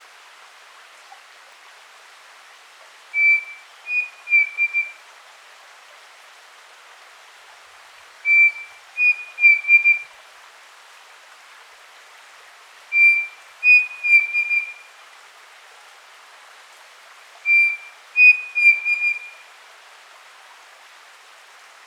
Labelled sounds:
Pavonine Cuckoo (Dromococcyx pavoninus)
- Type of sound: song
- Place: Marília, Marília, São Paulo, Brazil
- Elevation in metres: 480
- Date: 2018-09-05 10:30